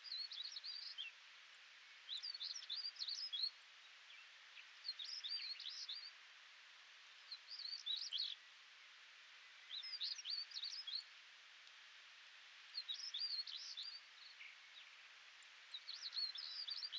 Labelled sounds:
European Stonechat (Saxicola rubicola)
- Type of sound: song